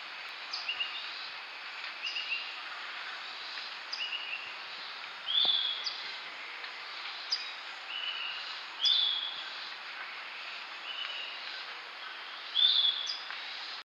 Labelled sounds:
Piratic Flycatcher (Legatus leucophaius)
- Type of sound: song